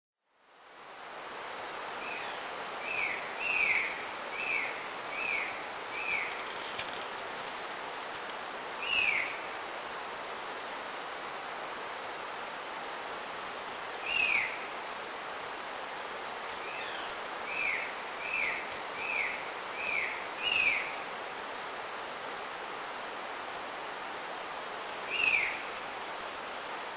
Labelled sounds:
Ocellated Tapaculo (Acropternis orthonyx)
- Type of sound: song
- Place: Colombia/ Tolima /Santa Isabel/La Estrella, Colombia
- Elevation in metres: 3600
- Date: 2007-05-12 15:00